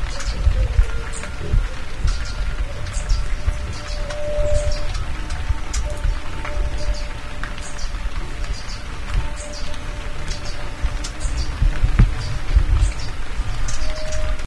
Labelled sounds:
Steely-vented Hummingbird (Saucerottia saucerottei)
- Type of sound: song